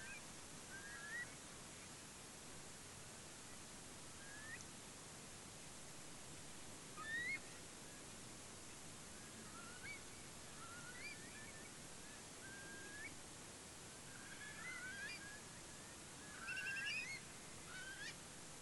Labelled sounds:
Eurasian Curlew (Numenius arquata)
- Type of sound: nocturnal flight call